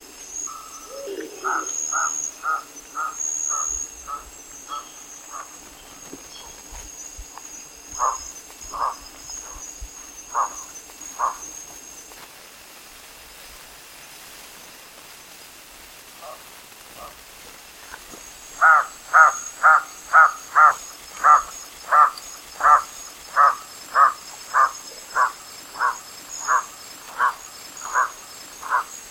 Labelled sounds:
Moluccan Scops Owl (Otus magicus)
- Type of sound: song
- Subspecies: tempestatis
- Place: Wetar Island, Indonesia
- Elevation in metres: 190
- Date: 2014-10-12 20:00
- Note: This taxa sounds considerably different from others in this group and probably warrants species status as Wetar Scops Owl